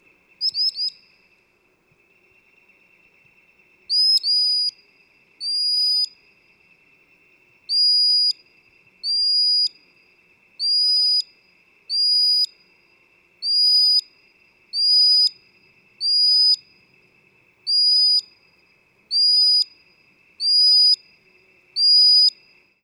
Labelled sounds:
Common Sandpiper (Actitis hypoleucos)
- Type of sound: alarm call
- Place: Stöcke, Umeå, Västerbottens län, Sweden
- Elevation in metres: 40
- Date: 2018-07-15 07:00